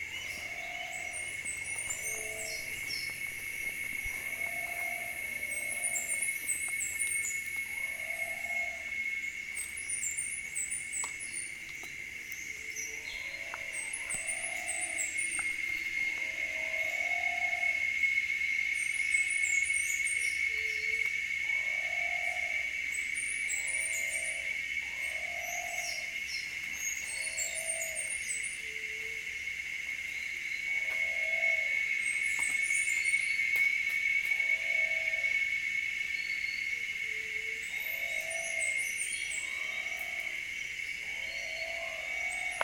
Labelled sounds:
Short-billed Pigeon (Patagioenas nigrirostris)